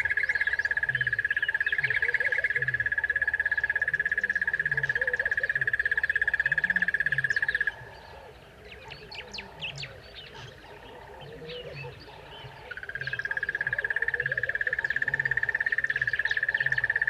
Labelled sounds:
Crested Barbet (Trachyphonus vaillantii)
- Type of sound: song